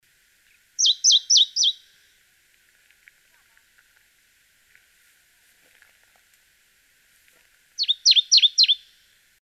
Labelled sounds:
Dusky Warbler (Phylloscopus fuscatus)
- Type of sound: song
- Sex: male
- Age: adult
- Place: Saihanba National Forest Park (near Chengde Shi), Hebei Sheng, China
- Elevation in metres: 1500
- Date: 2019-08-24 9:44